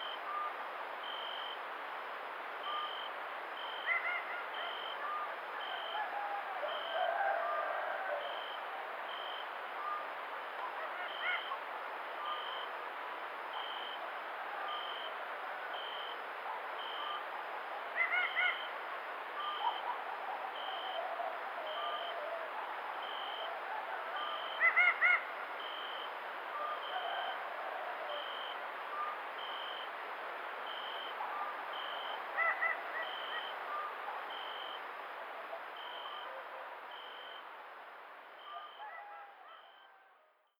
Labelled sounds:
Eurasian Eagle-Owl (Bubo bubo)
- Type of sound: alarm call